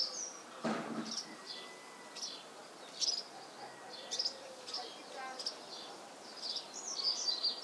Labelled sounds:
European Serin (Serinus serinus)
- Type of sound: call, flight call
- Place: Knott End-on-Sea, Fylde, Lancashire, England, United Kingdom
- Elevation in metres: 0
- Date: 2019-04-21 09:22